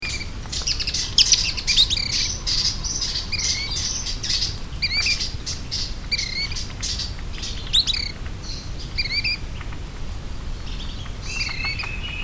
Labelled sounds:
Tumbes Tyrant (Tumbezia salvini)
- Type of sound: song
- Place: Bosque de Pómac, north of Chiclayo, Lambayeque, Peru
- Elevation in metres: 200
- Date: 2008-08-01 7:00